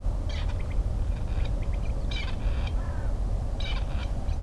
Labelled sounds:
Grey Partridge (Perdix perdix)
- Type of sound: song
- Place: Marburg-Biedenkopf (near Amöneburg), Gießen, Hessen, Germany
- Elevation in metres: 220
- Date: 2019-05-14 21:00